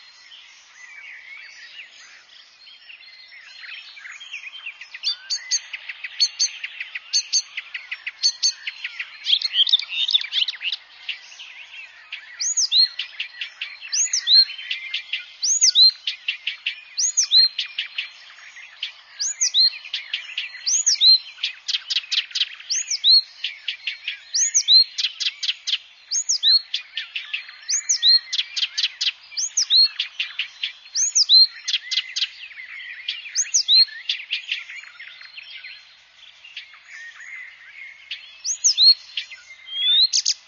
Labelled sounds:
Blyth's Reed Warbler (Acrocephalus dumetorum)